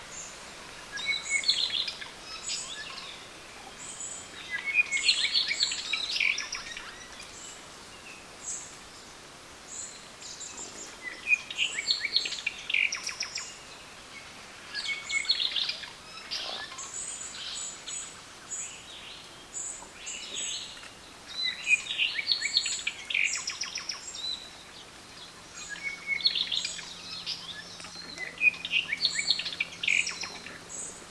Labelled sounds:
Apapane (Himatione sanguinea)
- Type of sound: song
- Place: Kipuka Ki, Mauna Loa rd, Hawaii (Big island), United States
- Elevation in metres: 1300
- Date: 2017-08-14 06:43
- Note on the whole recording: Apapane (Himatione sanguinea) clearly seen at the recording site, but I didn't see the specific individual bird singing during recording. Note the sound of wings buzzing at 01:40, 01:59, 02:09 and 02:13, characteristic of Apapane (and Iiwi). Sony PCM-M10 internal microphones with Reinhardt windscreen